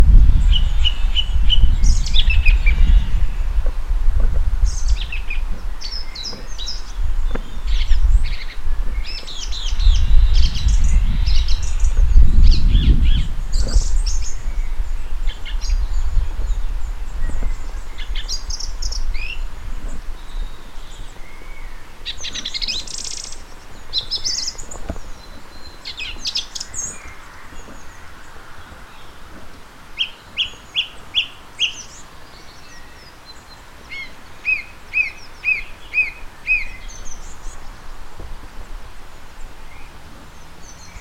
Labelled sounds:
Song Thrush (Turdus philomelos)
- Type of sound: song
- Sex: male
- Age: adult
- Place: Great Britain (near Water End), Hertfordshire, England, United Kingdom
- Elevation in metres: 100
- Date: 2021-03-04 08:30